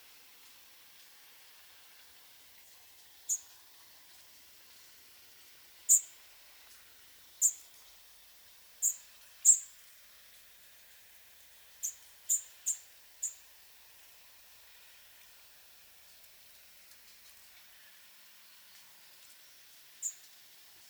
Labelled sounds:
Black-and-white Warbler (Mniotilta varia)
- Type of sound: call